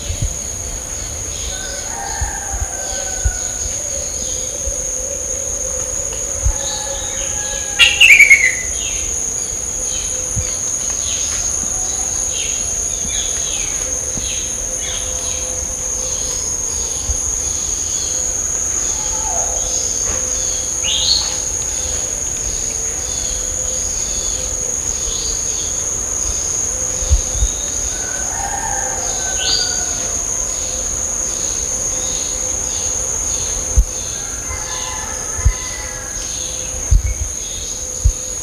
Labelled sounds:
Carolinian Reed Warbler (Acrocephalus syrinx)
- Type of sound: call
- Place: Enipein, Pohnpei, Federated States of Micronesia, Micronesia
- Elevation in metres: 15